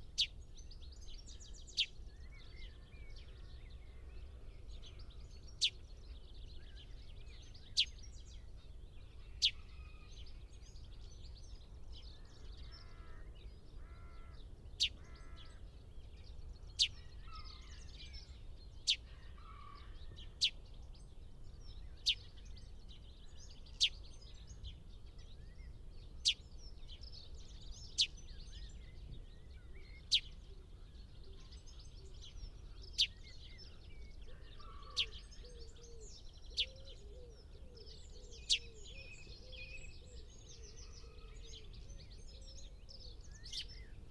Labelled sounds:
Eurasian Tree Sparrow (Passer montanus)
- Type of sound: call